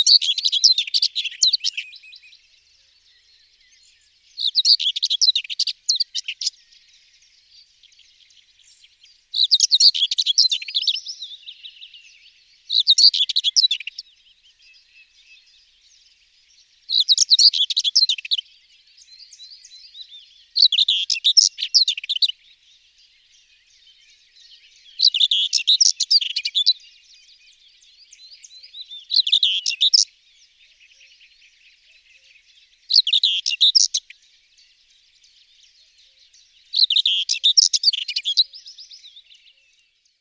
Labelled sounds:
Common Whitethroat (Curruca communis)
- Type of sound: song